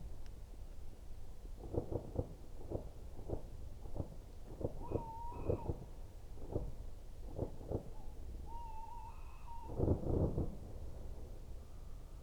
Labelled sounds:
Tawny Owl (Strix aluco)
- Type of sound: call